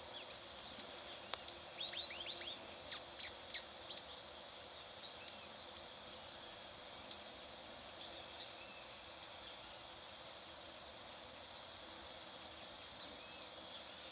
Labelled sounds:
Saw-billed Hermit (Ramphodon naevius)
- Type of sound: song